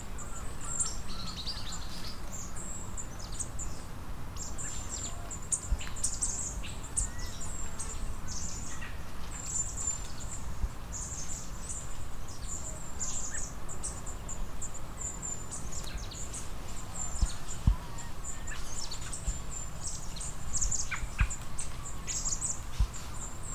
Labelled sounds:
Chestnut-backed Chickadee (Poecile rufescens)
- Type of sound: call